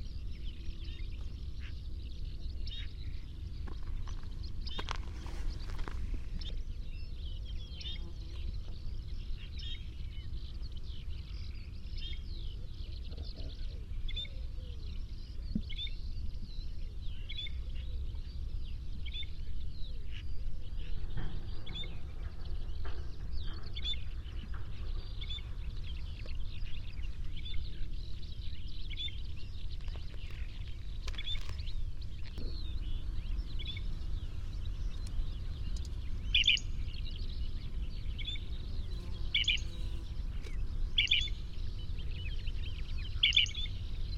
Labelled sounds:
Iberian Grey Shrike (Lanius meridionalis)
- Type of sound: song